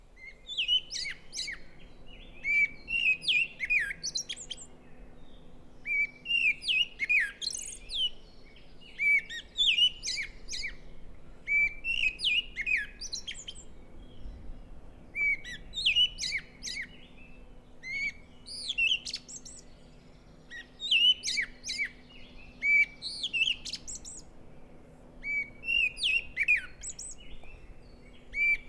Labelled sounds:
Great Thrush (Turdus fuscater)
- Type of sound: call
- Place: Cundinamarca, Guasca, Reserva Forestal Río Blanco, Finca Carpatos, Palacio, Colombia
- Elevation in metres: 3000
- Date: 2016-01-10 06:00